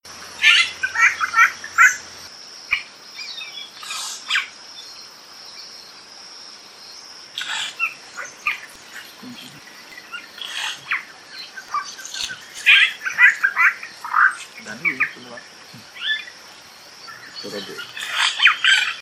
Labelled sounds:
Yellow-rumped Cacique (Cacicus cela)
- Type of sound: song
- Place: Santa Rita do Novo Destino, Goiás, Chácara Jayrson, Brazil
- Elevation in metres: 500
- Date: 2019-06-14 10:48